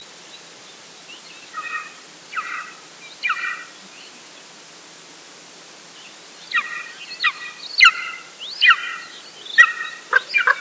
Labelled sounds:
Golden Eagle (Aquila chrysaetos)
- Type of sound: call
- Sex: female, male
- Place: Kvaløya, Tromsø, Norway
- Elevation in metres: 150
- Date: 2019-05-06 07:00
- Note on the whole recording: Zoom F4 Telinga Mk2 STEREO ab 350 meters from the nestsite with parabola